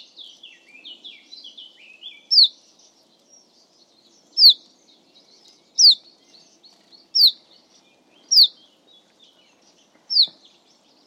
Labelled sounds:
Iberian Chiffchaff (Phylloscopus ibericus)
- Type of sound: call